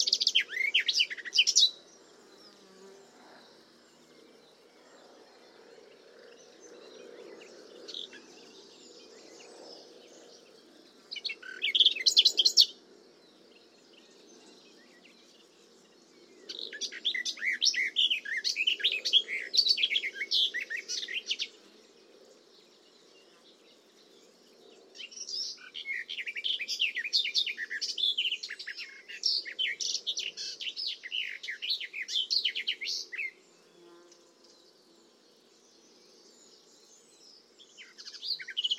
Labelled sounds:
Garden Warbler (Sylvia borin)